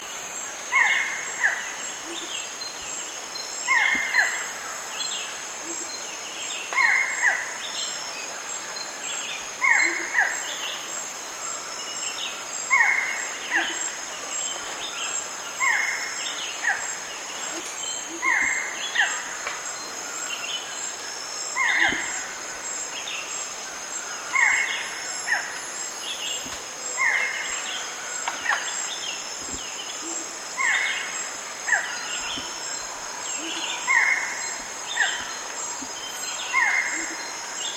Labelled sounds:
Barred Forest Falcon (Micrastur ruficollis)
- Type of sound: song
- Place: Kourou, piste de la Montagne Plomb, French Guiana
- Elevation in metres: 10
- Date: 2018-10-14 06:00